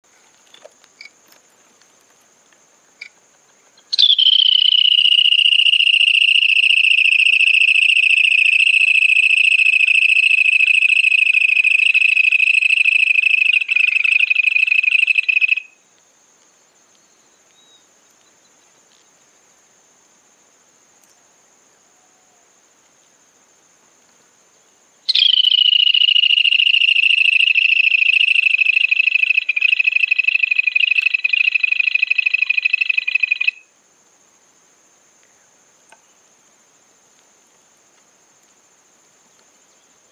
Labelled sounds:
Russet-crowned Crake (Rufirallus viridis)
- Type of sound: song
- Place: Santa Rita do Novo Destino, Goiás, Chácara Jayrson, Brazil
- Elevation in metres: 500
- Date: 2018-02-12 08:18